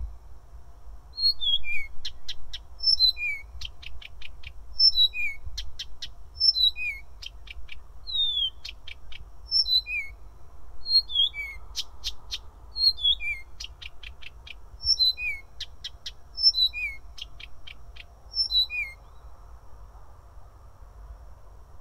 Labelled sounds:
Blyth's Reed Warbler (Acrocephalus dumetorum)